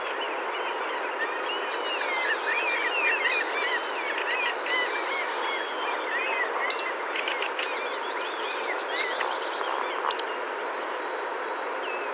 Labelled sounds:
Eurasian Woodcock (Scolopax rusticola)
- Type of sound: call, flight call, nocturnal flight call
- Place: Straumsbukta SNI, Norway
- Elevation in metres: 10
- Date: 2021-06-06 03:30
- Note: Overnight recording Telinga on tripod